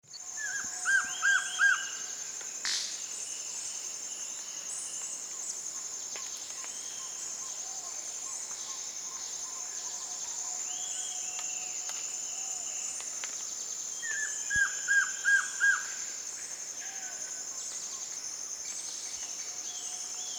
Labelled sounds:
Collared Trogon (Trogon collaris)
- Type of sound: song
- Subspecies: collaris
- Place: Roura, Montagne Maripa, French Guiana
- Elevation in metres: 20
- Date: 2010-07-14